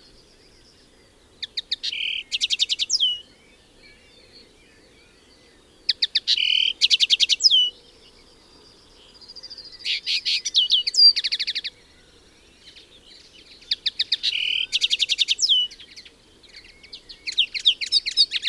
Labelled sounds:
Common Linnet (Linaria cannabina)
- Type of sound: song